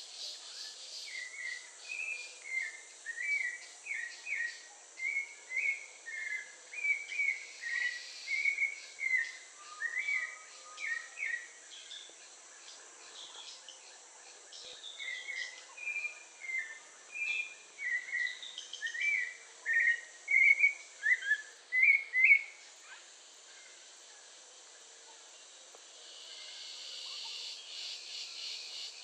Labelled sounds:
Hauxwell's Thrush (Turdus hauxwelli)
- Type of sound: song